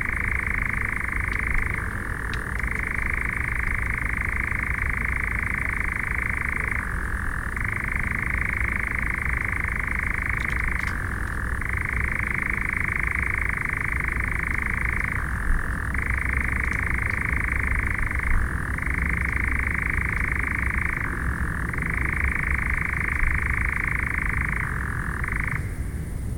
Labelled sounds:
European Nightjar (Caprimulgus europaeus)
- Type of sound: song